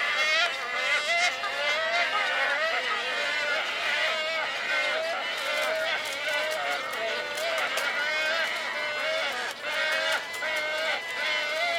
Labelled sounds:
Wood Stork (Mycteria americana)
- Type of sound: begging call